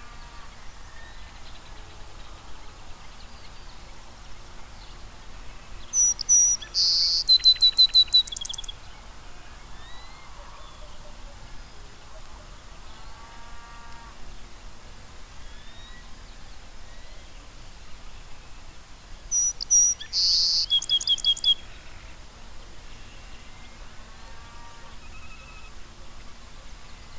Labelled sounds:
Song Sparrow (Melospiza melodia)
- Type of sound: song